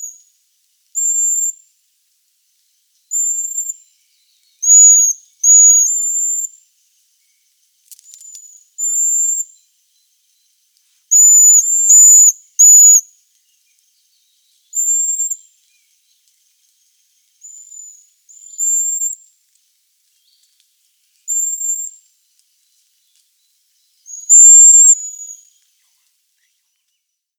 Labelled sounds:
Eurasian Pygmy Owl (Glaucidium passerinum)
- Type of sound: begging call